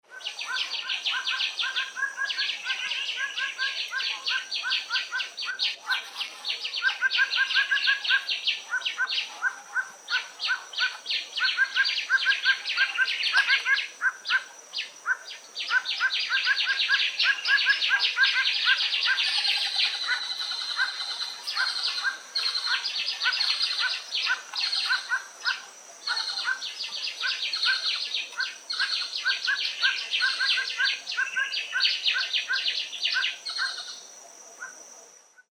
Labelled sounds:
Xavier's Greenbul (Phyllastrephus xavieri)
- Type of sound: call
- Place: Kirimia, Semuliki National Park, Bundibugyo, Western Region, Uganda
- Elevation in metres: 700
- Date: 2015-03-07 10:45
- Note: Mixed-species flock calling in the undergrowth. Habitat: primary evergreen forest